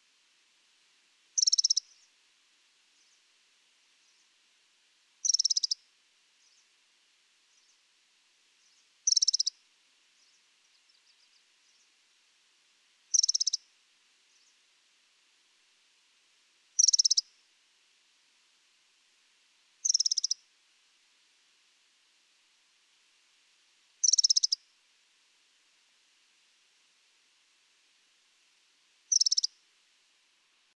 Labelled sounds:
Himalayan Beautiful Rosefinch (Carpodacus pulcherrimus)
- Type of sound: call